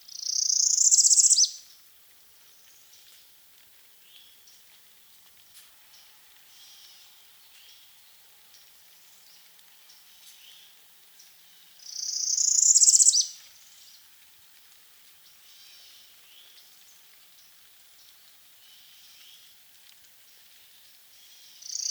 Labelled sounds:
Northern Parula (Setophaga americana)
- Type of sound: song